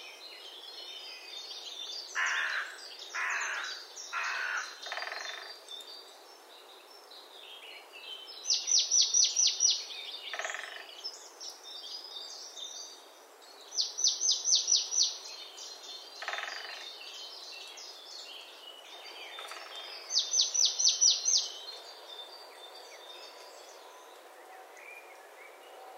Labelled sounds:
Marsh Tit (Poecile palustris)
- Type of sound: song